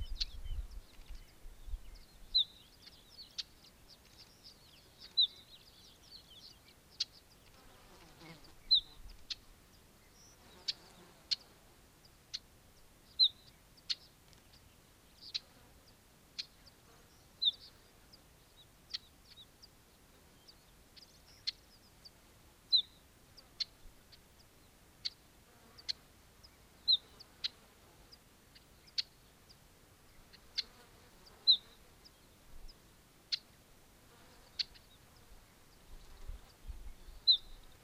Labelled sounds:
White-throated Bush Chat (Saxicola insignis)
- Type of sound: alarm call